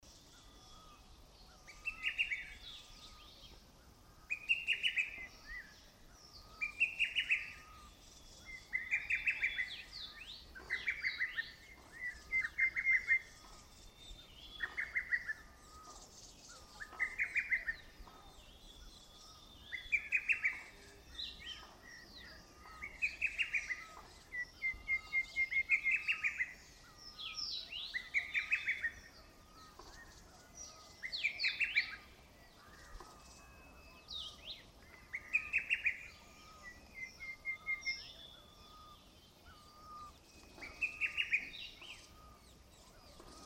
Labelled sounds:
Lesser Cuckoo (Cuculus poliocephalus)
- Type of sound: call, song
- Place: Algarah, Darjeeling, West Bengal, India
- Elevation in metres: 1900
- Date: 2017-05-14 07:45